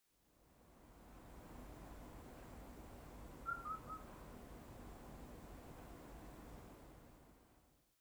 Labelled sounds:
Indian Cuckoo (Cuculus micropterus)
- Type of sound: song
- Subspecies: micropterus
- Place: Tianlin Community, Shanghai, China
- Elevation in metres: 10
- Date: 2022-06-07 02:48